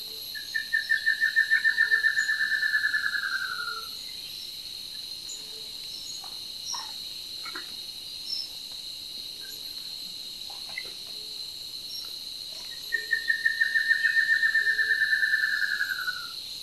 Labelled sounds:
Scarlet-rumped Trogon (Harpactes duvaucelii)
- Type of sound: song
- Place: KM12 Viewpoint, Bala Sector, Hala-Bala Wildlife Sanctuary, Thailand
- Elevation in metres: 440
- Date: 2021-04-09 08:30